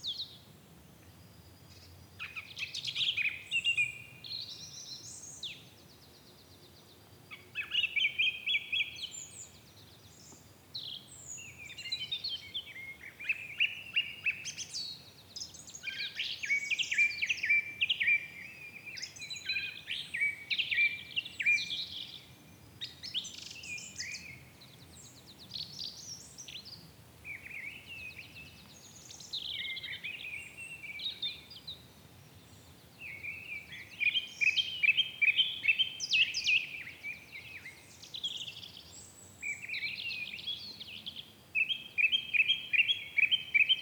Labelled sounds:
Song Thrush (Turdus philomelos)
- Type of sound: song